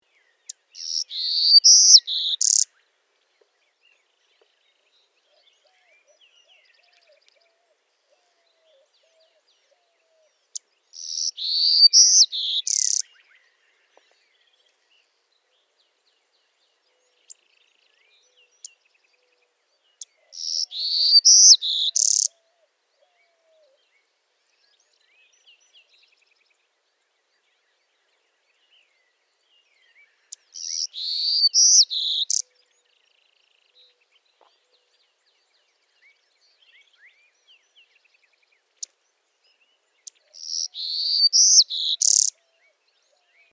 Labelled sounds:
Golden-cheeked Warbler (Setophaga chrysoparia)
- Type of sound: song
- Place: near Rocksprings, Edwards Co., Texas, United States
- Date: 2009-05-29 18:00
- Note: 'Type B' song